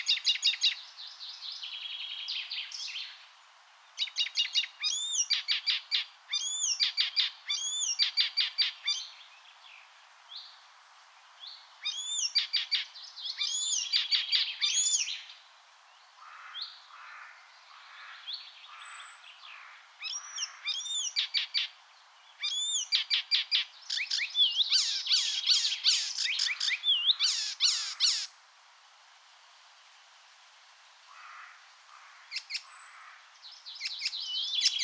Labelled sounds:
Icterine Warbler (Hippolais icterina)
- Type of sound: song